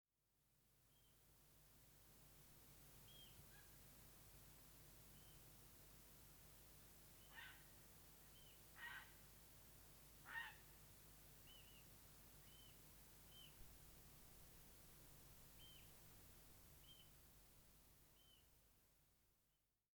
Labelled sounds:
Grey Heron (Ardea cinerea)
- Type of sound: nocturnal flight call
- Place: Rùm, Highland Council, Scotland, United Kingdom
- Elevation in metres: 10
- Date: 2021-07-09 23:27